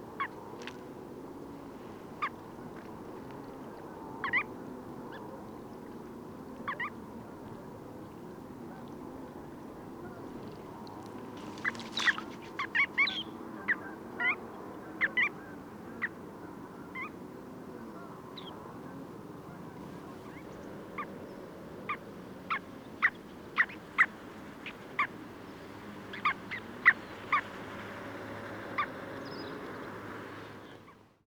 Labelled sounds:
Red Knot (Calidris canutus)
- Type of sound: call